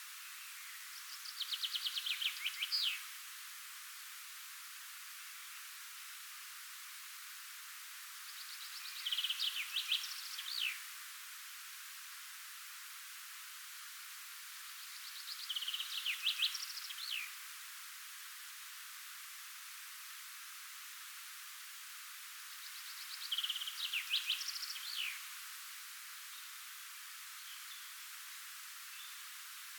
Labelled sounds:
Common Chaffinch (Fringilla coelebs)
- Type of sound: song